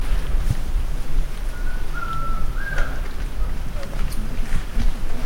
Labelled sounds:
Chestnut-crowned Antpitta (Grallaria ruficapilla)
- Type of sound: song
- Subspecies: ruficapilla
- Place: Paz de Las Aves, Nanegalito (near Tandayapa), Pichincha, Ecuador
- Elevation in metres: 2000
- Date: 2013-10-26 11:13